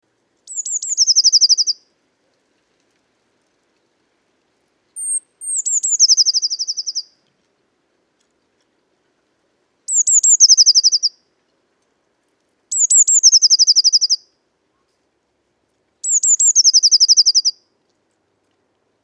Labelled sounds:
Eurasian Blue Tit (Cyanistes caeruleus)
- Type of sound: song
- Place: Heusdenbrug, Destelbergen, Oost-Vlaanderen, Belgium
- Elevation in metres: 10
- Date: 2018-02-25